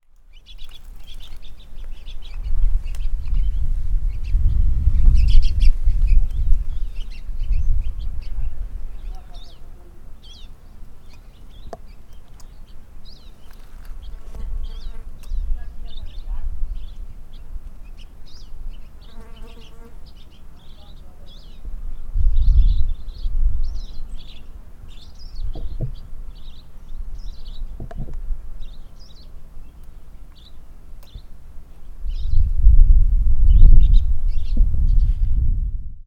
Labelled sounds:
Yemen Serin (Crithagra menachensis)
- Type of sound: call
- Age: adult
- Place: Tanomah, Aseer Province, Saudi Arabia
- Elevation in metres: 2300
- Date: 2022-03-30 15:00
- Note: Calls and flight calls from small flock feeding on ground and on rock faces of low cliffs on edge of park; birds going under boulders and into small caves on cliff face. Same birds as featured in XC715094